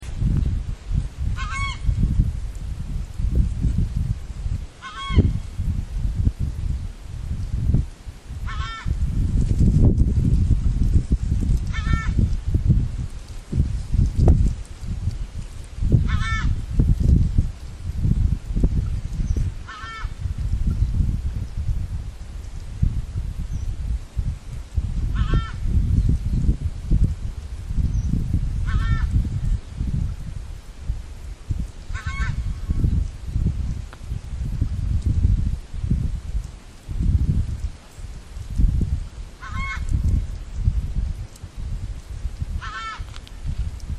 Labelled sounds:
Southern Screamer (Chauna torquata)
- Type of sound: call
- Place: Estrada do Balneário, PARNA Lagoa do Peixe, Mostardas, Rio Grande do Sul, Brazil
- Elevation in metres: 0
- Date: 2011-06-04 15:30
- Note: In marsh crossed by the road